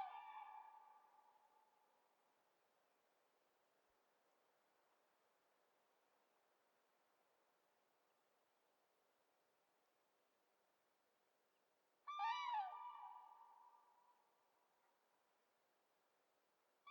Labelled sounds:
Common Crane (Grus grus)
- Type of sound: call